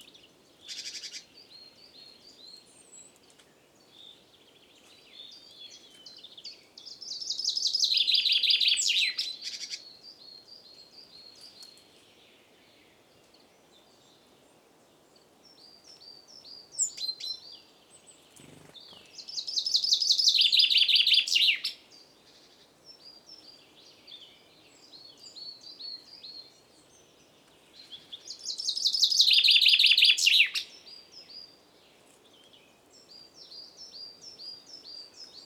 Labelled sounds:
Common Chaffinch (Fringilla coelebs)
- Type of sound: song